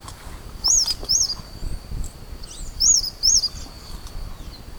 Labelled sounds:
White-fronted Tyrannulet (Phyllomyias zeledoni)
- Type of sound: song
- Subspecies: leucogonys
- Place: La Y km 24, Narupa, Napo, Ecuador
- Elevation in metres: 1200
- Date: 2012-12-22 06:30
- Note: Very responsive individual at the edge of secondary forest. Sang from tree tops